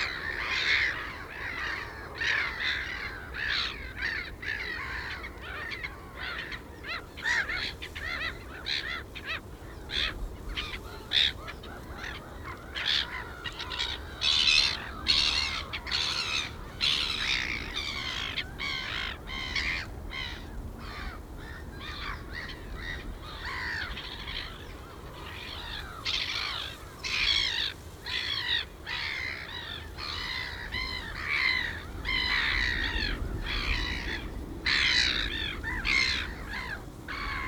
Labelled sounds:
Black-headed Gull (Chroicocephalus ridibundus)